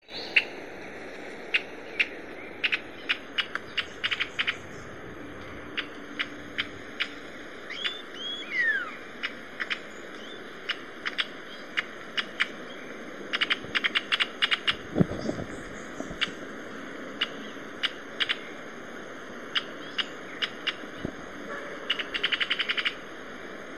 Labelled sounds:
Fasciated Antshrike (Cymbilaimus lineatus)
- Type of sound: call
- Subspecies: fasciatus
- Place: Old Gamboa Road, Panama Province, Panama
- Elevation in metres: 90
- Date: 2009-03-11 17:00